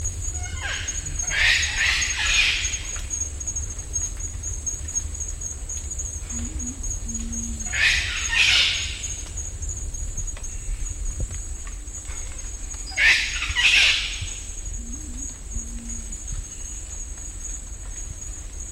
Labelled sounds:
Sulphur-crested Cockatoo (Cacatua galerita)
- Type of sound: call
- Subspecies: triton
- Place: East Levee, Freeport, Papua, Indonesia
- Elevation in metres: 20
- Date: 1997-02-11 07:22